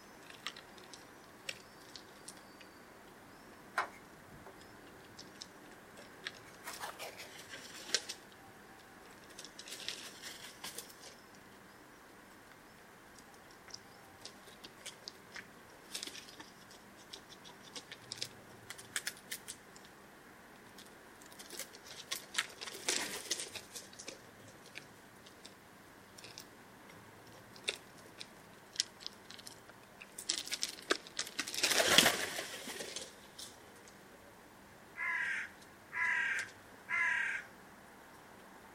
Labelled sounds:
Hooded Crow (Corvus cornix)